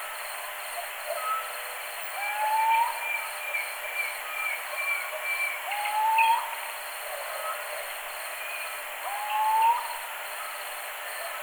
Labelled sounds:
Little Owl (Athene noctua)